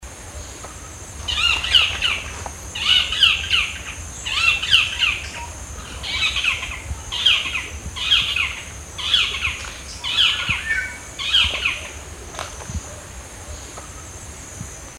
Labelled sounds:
Ultramarine Kingfisher (Todiramphus leucopygius)
- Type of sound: song, pb
- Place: Mt Austen, Guadalcanal, Solomon Islands
- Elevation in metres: 360
- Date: 2006-12-10 07:15